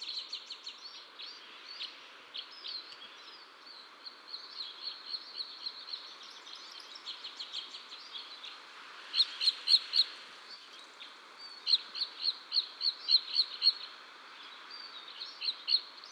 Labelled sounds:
Red Crossbill (Loxia curvirostra)